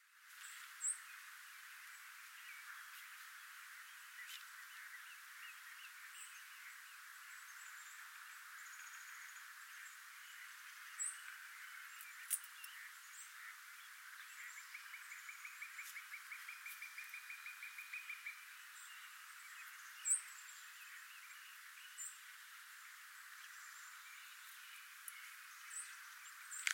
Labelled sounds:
Red Fox Sparrow (Passerella iliaca)
- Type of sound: call
- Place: Peterborough, Peterborough County, Ontario, Canada
- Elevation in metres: 220
- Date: 2015-04-15 06:30
- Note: High pitch call coming from Fox Sparrow 20-30 ft away in Sumac. Though there was another responding but can't be sure. High pass filter